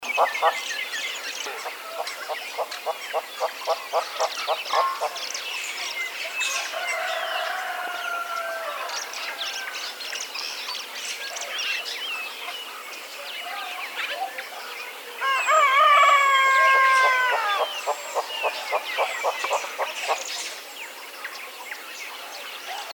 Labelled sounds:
Jackson's Hornbill (Tockus jacksoni)
- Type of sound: call
- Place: Sandia Lodge nr Lake Baringo, Kenya
- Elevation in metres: 1000
- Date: 2018-11-19 18:09